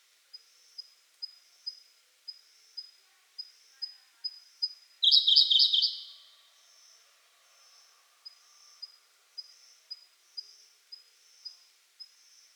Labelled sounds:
Siberian Blue Robin (Larvivora cyane)
- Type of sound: song
- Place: Irkutsky District, Irkutskaya oblast, Russian Federation
- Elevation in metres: 550
- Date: 2019-06-17 21:00